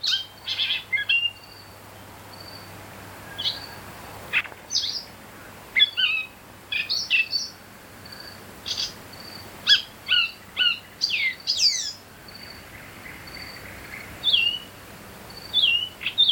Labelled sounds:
Icterine Warbler (Hippolais icterina)
- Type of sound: night song, song
- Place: Gmina Grodziec (near Grodziec), koniński, wielkopolskie, Poland
- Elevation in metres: 100
- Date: 2019-05-25 02:00
- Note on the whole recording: It was very bright rising half-moon. Some day-singing birds can sing at night, when there is a bright moon. At night they sing slower than during the day. The sounds of this birdsong are these of Hippolais icterina but the bird is singing evidently slower than usually